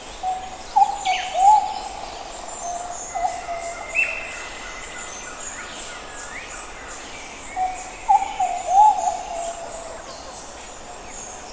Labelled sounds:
Short-billed Pigeon (Patagioenas nigrirostris)
- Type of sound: song
- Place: Bonampak, Chiapas, Mexico
- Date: 2003-04-10 07:45
- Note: ID certainty 100%. (Archiv. tape 163 side B track 21 seq. A)